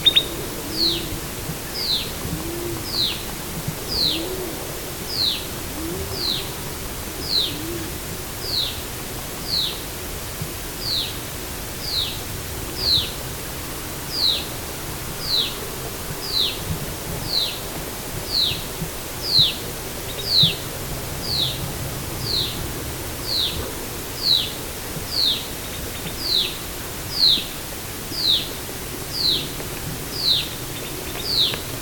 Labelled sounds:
Hutton's Vireo (Vireo huttoni)
- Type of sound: song